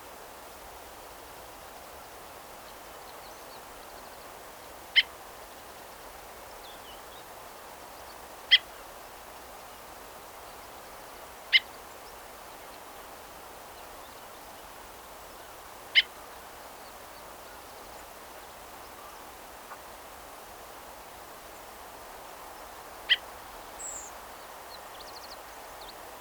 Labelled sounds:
Redwing (Turdus iliacus)